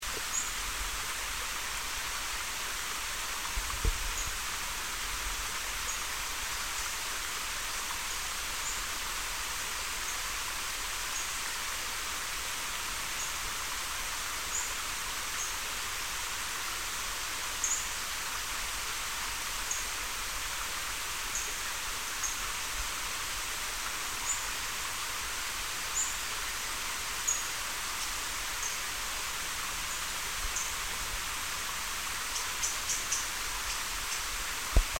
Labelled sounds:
White-browed Foliage-gleaner (Anabacerthia amaurotis)
- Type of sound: call
- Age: adult
- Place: Trilha de Theodoro de Oliveira, Cachoeiras de Macacu, RJ, Brazil
- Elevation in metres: 1100
- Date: 2021-03-21 12:06